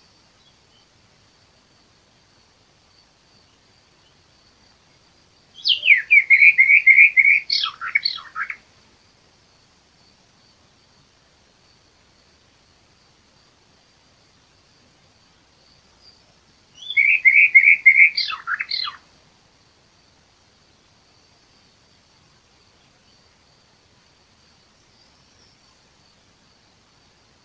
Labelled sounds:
Eastern Orphean Warbler (Curruca crassirostris)
- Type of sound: song